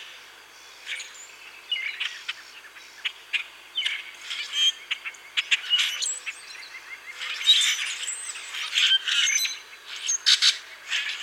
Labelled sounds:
Common Grackle (Quiscalus quiscula)